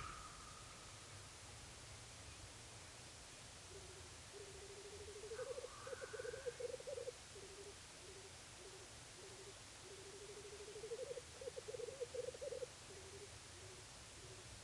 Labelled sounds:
Black Grouse (Lyrurus tetrix)
- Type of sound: song